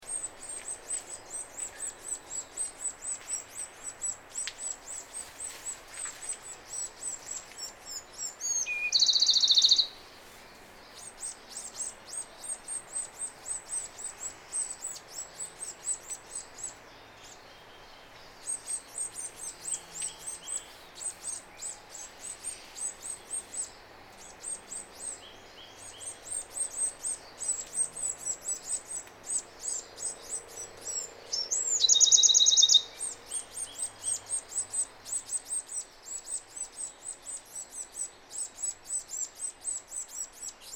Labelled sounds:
Bewick's Wren (Thryomanes bewickii)